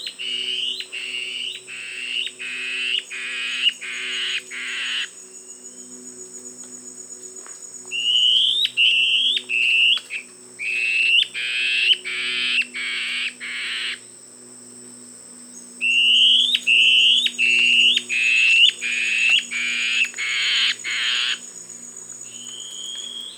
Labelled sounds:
White-throated Antbird (Oneillornis salvini)
- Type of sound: song